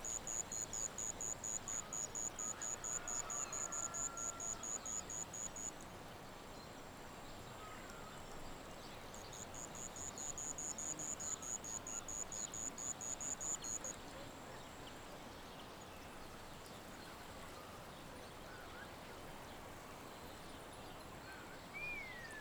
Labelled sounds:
Reed Cricket (Natula averni)
- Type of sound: calling song